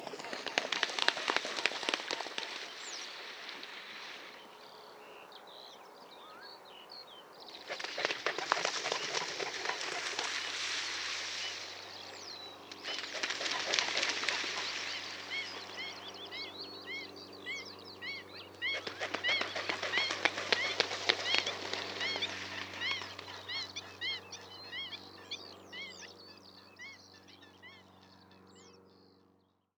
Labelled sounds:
Mute Swan (Cygnus olor)
- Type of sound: wings
- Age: adult
- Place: Daviaud lim041, France
- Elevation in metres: 0
- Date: 2023-04-25 12:00